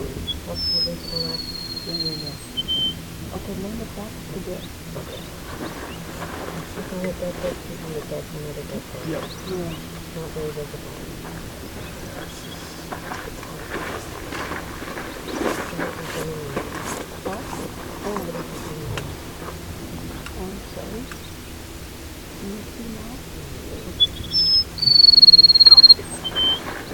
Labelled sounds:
Cassin's Sparrow (Peucaea cassinii)
- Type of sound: song
- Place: Cedar Canyon Road mile 12.6, San Bernardino County, California, United States
- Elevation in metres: 1400
- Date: 2019-05-11 17:33
- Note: Recorded while in flight and while perched on low bushes. Habitat: an open, grassy area with scattered low bushes. Equipment: Sony PCM-M10, Sennheiser ME62, and a Telinga 22 inch parabola hand-held. Edits: trimmed and normalized to -3 dB. Human voices are also audible